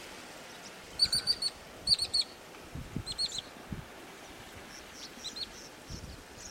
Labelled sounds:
Wood Sandpiper (Tringa glareola)
- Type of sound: flight call
- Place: Grahamstown, Western District, Eastern Cape, South Africa
- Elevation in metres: 600
- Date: 2017-02-22 16:00
- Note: Bird recorded flying away from a small stream towards some large settling ponds in summer